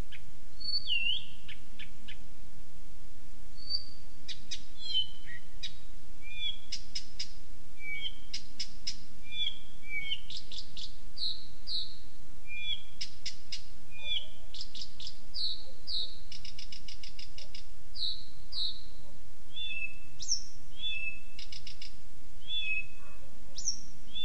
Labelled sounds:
Blyth's Reed Warbler (Acrocephalus dumetorum)
- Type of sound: song